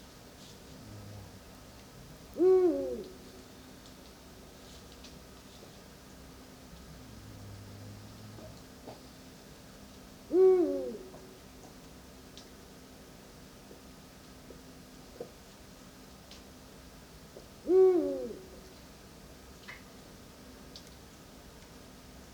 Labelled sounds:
Eurasian Eagle-Owl (Bubo bubo)
- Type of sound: song